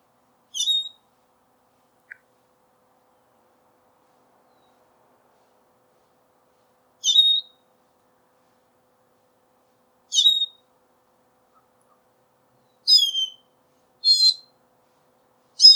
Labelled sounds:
Lesser Goldfinch (Spinus psaltria)
- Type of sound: call
- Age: adult
- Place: Bishop, Inyo County, California, United States
- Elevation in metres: 1300
- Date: 2020-09-20 07:00
- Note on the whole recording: ATR 6550 mic Tascam DR-05 Audacity